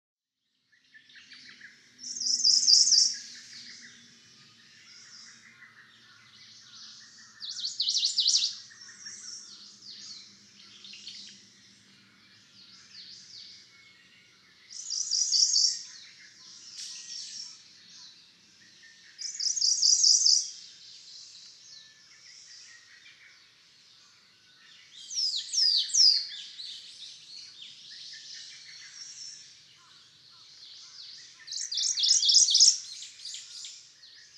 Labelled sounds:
Ijima's Leaf Warbler (Phylloscopus ijimae)